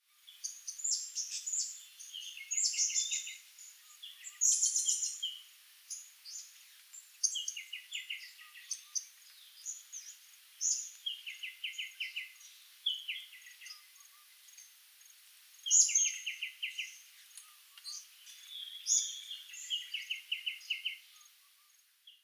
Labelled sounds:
Vernal Hanging Parrot (Loriculus vernalis)
- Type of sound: flight call
- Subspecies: vernalis
- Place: Pha Ngern valley and viewpoint, Vang Vieng, Vientiane Province, Laos
- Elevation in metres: 500
- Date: 2021-01-08 07:15
- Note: Small group (5-6 birds) flying around in the valley after leaving a flowering tree from where they were feeding